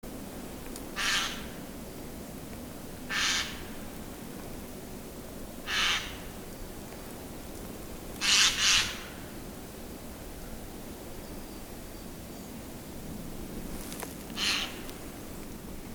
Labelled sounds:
Eurasian Jay (Garrulus glandarius)
- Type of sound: alarm call
- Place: Urzhumka, Zvenigovsky District, Mari El Republic, Russian Federation
- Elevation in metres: 60
- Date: 2014-03-30 10:00